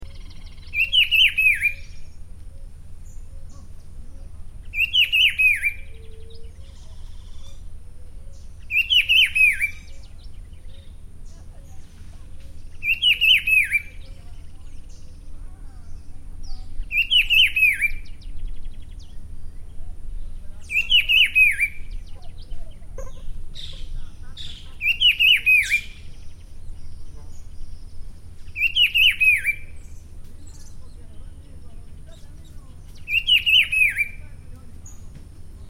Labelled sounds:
Rufous-browed Peppershrike (Cyclarhis gujanensis)
- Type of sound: song
- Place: Las Macanas Marsh, Herrera Province, Panama
- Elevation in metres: 50
- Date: 2010-09-10 8:00